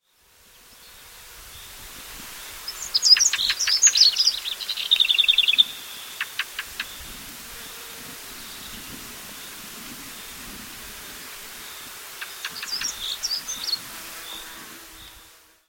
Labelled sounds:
Ring Ouzel (Turdus torquatus)
- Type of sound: alarm call
- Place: Chartreuse mountains, France
- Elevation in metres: 1650
- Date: 2010-06-30 10:00